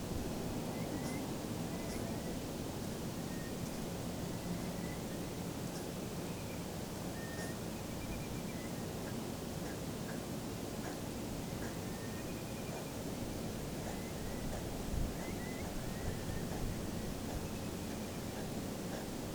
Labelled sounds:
Eurasian Whimbrel (Numenius phaeopus)
- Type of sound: nocturnal flight call
- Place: Moeskroen, Henegouwen, Waals Gewest, Belgium
- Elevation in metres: 30
- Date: 2020-04-29 01:34